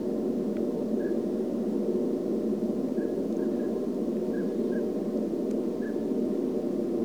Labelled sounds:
Northern Pintail (Anas acuta)
- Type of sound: nocturnal flight call
- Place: Hachmühlen, Niedersachsen, Germany
- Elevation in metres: 110
- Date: 2021-03-23 03:15